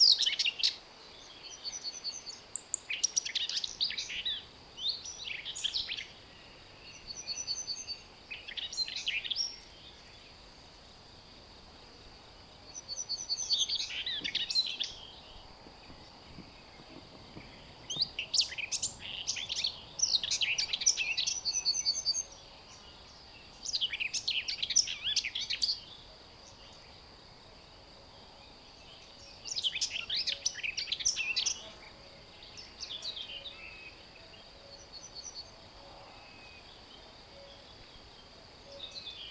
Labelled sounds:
Common Whitethroat (Curruca communis)